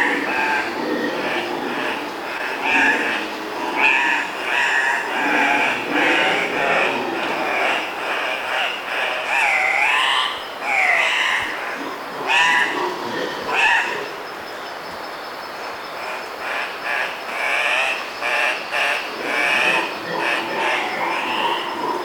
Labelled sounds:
Andean Cock-of-the-rock (Rupicola peruvianus)